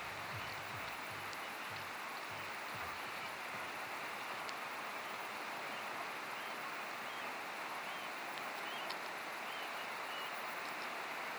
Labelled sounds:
Dunlin (Calidris alpina)